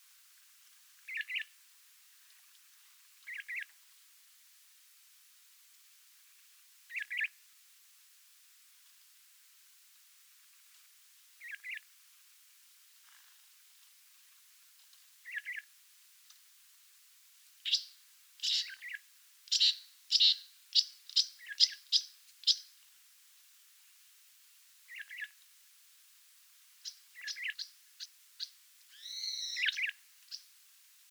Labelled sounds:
Crissal Thrasher (Toxostoma crissale)
- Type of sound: call